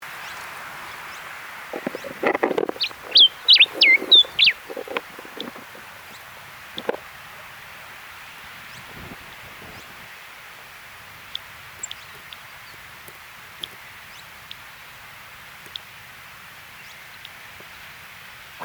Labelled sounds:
Diuca Finch (Diuca diuca)
- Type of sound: song
- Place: Estancia 9 de Julio, Lago Buenos Aires, Santa Cruz, Argentina
- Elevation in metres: 700
- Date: 2017-12-29 19:30
- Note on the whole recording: Singing from the top of a shrub in Patagonian steppe, about 30ft away